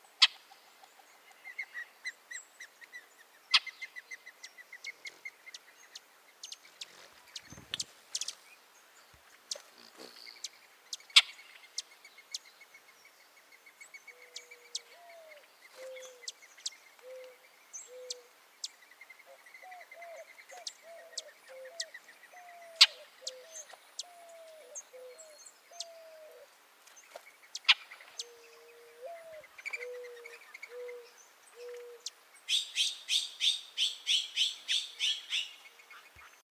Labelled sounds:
Scott's Oriole (Icterus parisorum)